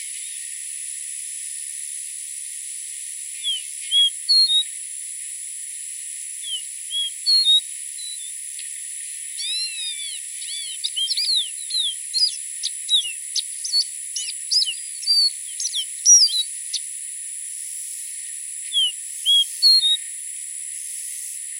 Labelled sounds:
Ibera Seedeater (Sporophila digiacomoi)
- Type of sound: song
- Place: Cordillera, Paraguay
- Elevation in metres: 70
- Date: 2016-12-29 09:20